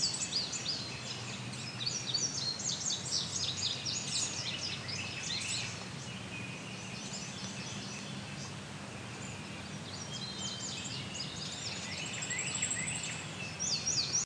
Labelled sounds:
Blackpoll Warbler (Setophaga striata)
- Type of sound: song